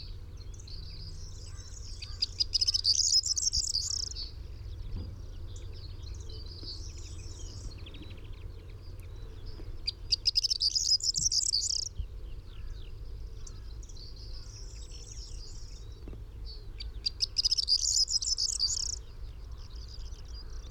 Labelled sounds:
Corn Bunting (Emberiza calandra)
- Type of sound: song